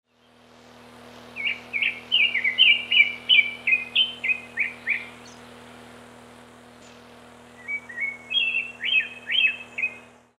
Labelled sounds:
Pale Thrush (Turdus pallidus)
- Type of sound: song
- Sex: male
- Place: Bychikha, Khabarovsky District, Khabarovsk Krai, Russian Federation
- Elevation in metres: 80
- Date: 1994-05-21 11:30